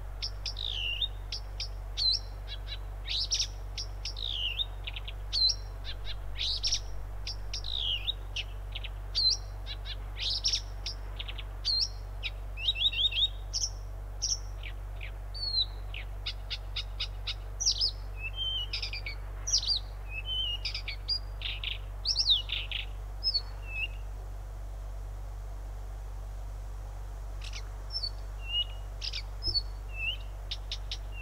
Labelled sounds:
Blyth's Reed Warbler (Acrocephalus dumetorum)